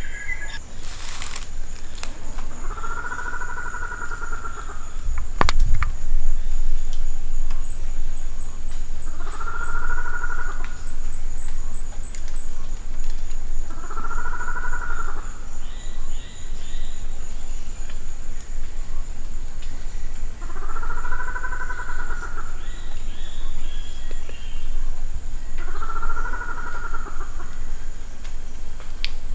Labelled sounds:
Germain's Peacock-Pheasant (Polyplectron germaini)
- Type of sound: call